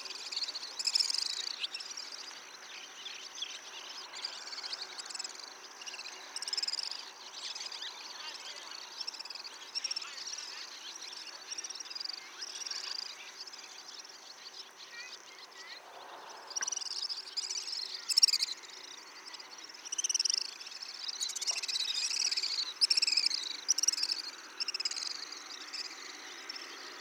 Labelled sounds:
House Swift (Apus nipalensis)
- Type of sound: call